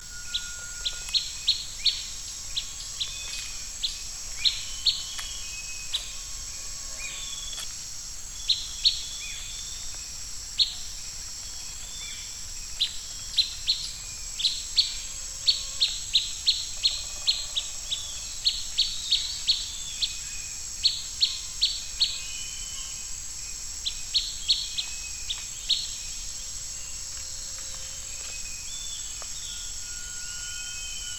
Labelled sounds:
Blackish Pewee (Contopus nigrescens)
- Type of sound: call
- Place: Carajás, Aguas Claras area, Pará, Brazil
- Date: 2005-01-13 16:00
- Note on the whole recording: ID certainty 100%. (Archiv. tape 353 side B track 15 seq. A)